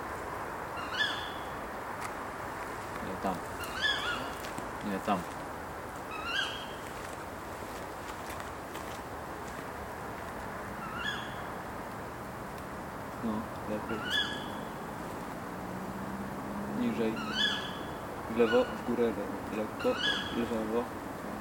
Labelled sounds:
Tawny Owl (Strix aluco)
- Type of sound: call